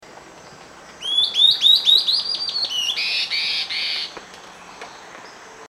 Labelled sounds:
Bicolored Antbird (Gymnopithys bicolor)
- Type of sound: song
- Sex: male
- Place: Rincon, Osa, Puntarenas, Costa Rica
- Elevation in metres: 10
- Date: 2019-07-27 06:00